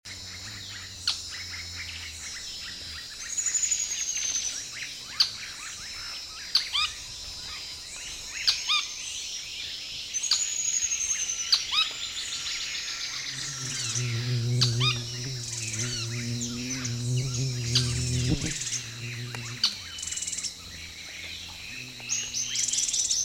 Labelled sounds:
Olive-backed Foliage-gleaner (Automolus infuscatus)